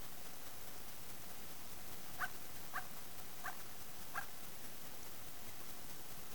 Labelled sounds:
Mute Swan (Cygnus olor)
- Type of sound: call
- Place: Tacumshin Lake (East End), County Wexford, Ireland
- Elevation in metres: 0
- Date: 2024-01-14 01:00
- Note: Nocturnal. Chatting snipe like call